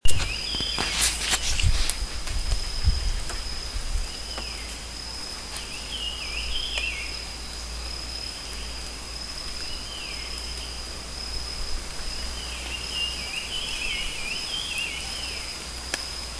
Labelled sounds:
Puff-throated Babbler (Pellorneum ruficeps)
- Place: BELGAUM KARNATAKA INDIA, India
- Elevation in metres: 780
- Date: 2012-06-24